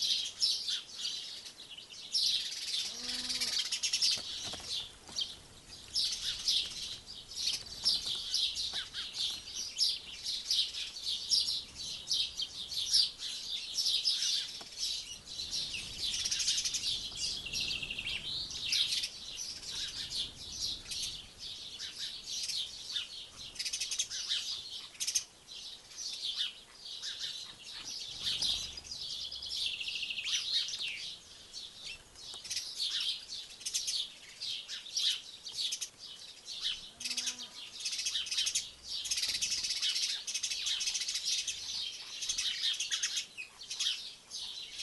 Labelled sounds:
House Sparrow (Passer domesticus)